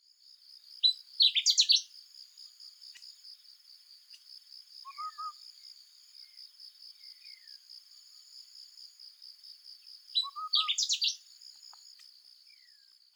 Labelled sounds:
Pale-footed Bush Warbler (Urosphena pallidipes)
- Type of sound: song
- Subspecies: laurentei
- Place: Phou Khoun, Luang Prabang, Laos
- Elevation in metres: 1500
- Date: 2022-10-08 06:30